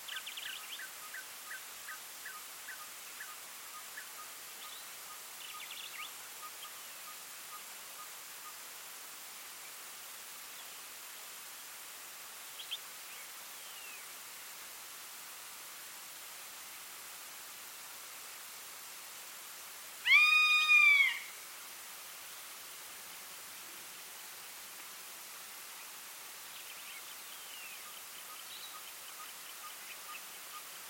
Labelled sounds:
Long-crested Eagle (Lophaetus occipitalis)
- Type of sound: call